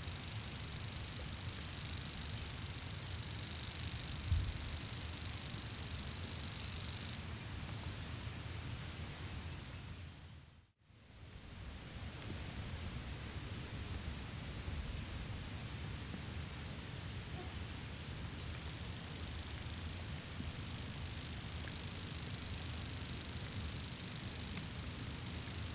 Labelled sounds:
Common Grasshopper Warbler (Locustella naevia)
- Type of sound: song